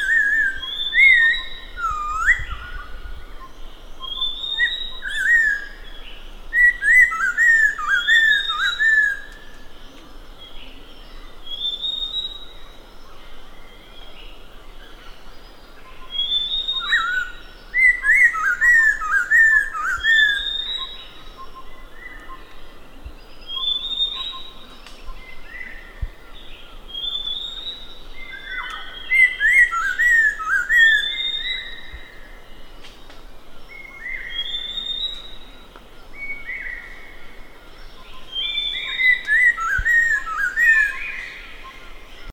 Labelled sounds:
Grey-sided Laughingthrush (Pterorhinus caerulatus)